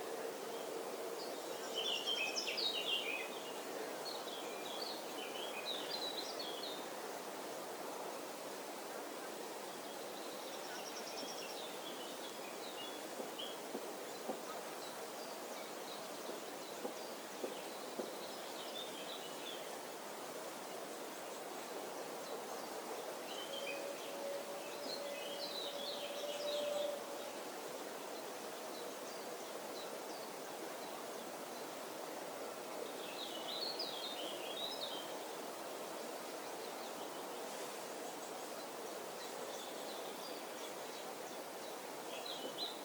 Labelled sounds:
Eurasian Blackcap (Sylvia atricapilla)